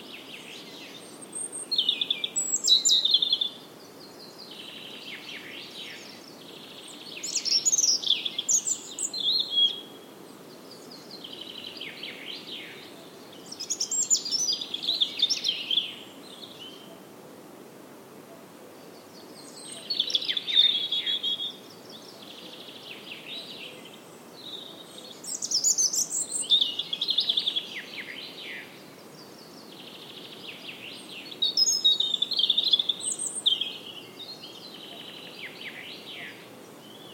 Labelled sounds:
European Robin (Erithacus rubecula)
- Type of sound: song